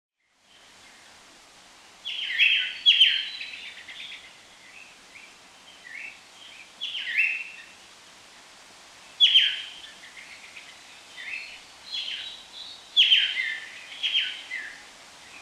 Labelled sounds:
Yellow-tinted Honeyeater (Ptilotula flavescens)
- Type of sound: dawn song
- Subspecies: flavescens
- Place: Airways Hotel, National Capital District, Papua New Guinea
- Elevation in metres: 90
- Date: 2019-09-04 05:40